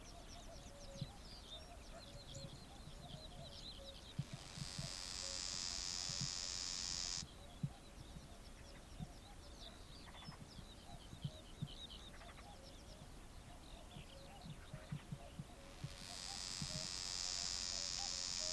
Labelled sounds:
Chinese Bush Warbler (Locustella tacsanowskia)
- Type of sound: song